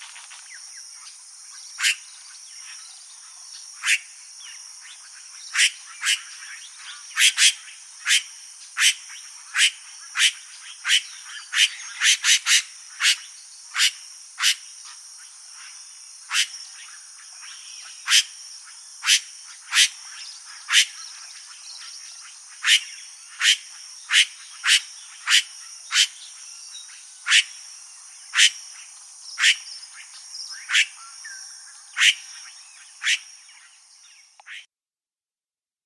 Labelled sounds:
Red-rumped Cacique (Cacicus haemorrhous)
- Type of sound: call